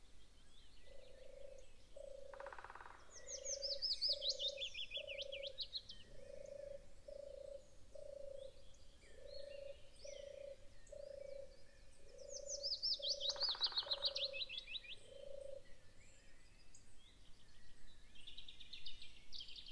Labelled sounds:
European Turtle Dove (Streptopelia turtur)
- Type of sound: song
- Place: Great Britain (near Harwood Dale), North Yorkshire, England, United Kingdom
- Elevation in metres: 220
- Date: 2021-05-03 09:30